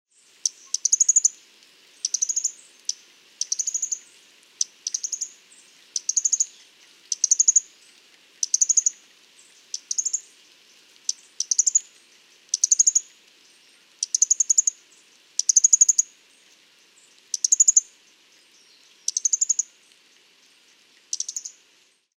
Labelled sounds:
Fire-breasted Flowerpecker (Dicaeum ignipectus)
- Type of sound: call
- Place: Kunkuli, Kedarnath NP, Uttarakhand, India
- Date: 2019-04-17 08:30
- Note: In the rain